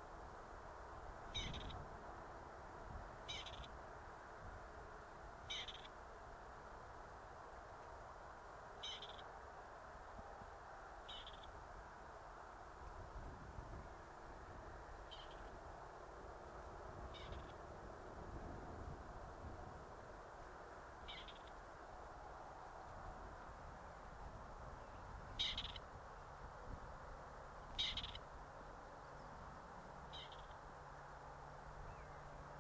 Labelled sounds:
Grey Partridge (Perdix perdix)
- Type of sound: song